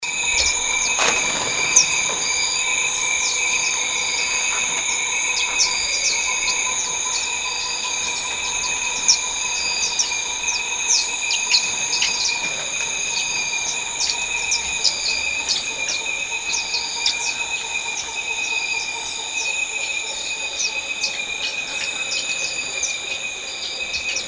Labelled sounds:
Forest Swallow (Petrochelidon fuliginosa)
- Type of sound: call
- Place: Korup National Park, Cameroon
- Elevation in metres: 100
- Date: 2012-03-29
- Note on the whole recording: Several birds coming in to roost where they would all huddle in an abandoned Picathartes nest, you can also hear them flapping about as they jockeyed for position